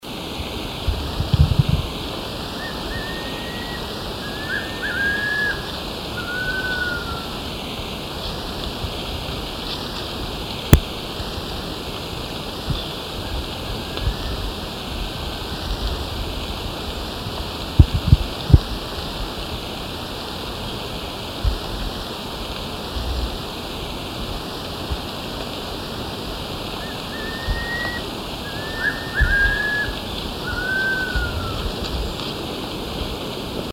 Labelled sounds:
Western Striolated Puffbird (Nystalus obamai)
- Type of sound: song
- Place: Morona-Santiago: w-slope Cord. de Cutucú, Ecuador
- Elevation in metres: 1665
- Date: 2002-08-19 12:45